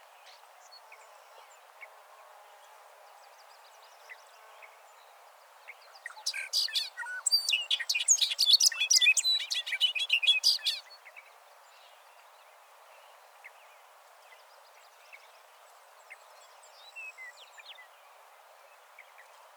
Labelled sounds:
Bobolink (Dolichonyx oryzivorus)
- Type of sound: song
- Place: Edgewood, British Columbia, Canada
- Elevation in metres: 480
- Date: 2016-06-25 16:03
- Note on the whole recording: A reliable location for this species. This individual was alternating its time singing from the fields and singing from atop a telephone pole and telephone wire. The bird was perched on the wire when recorded